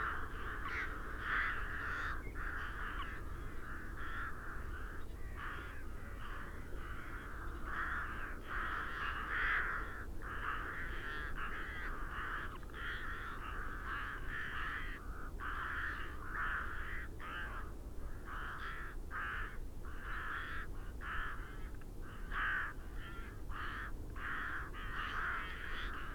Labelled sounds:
Rook (Corvus frugilegus)